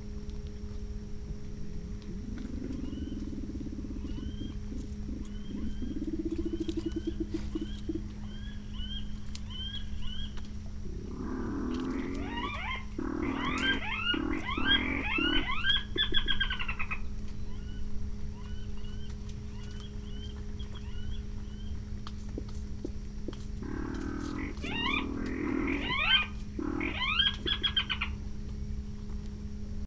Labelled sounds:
Blackish Rail (Pardirallus nigricans)
- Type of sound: song